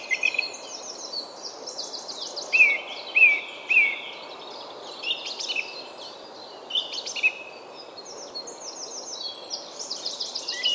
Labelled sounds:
Song Thrush (Turdus philomelos)
- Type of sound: song